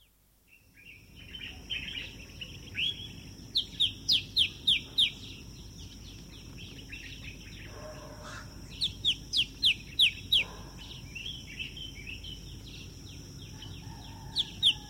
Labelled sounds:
Splendid Sunbird (Cinnyris coccinigastrus)
- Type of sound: song
- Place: Lower Hill, University of Ghana, Legon, Ghana
- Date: 1974-10-27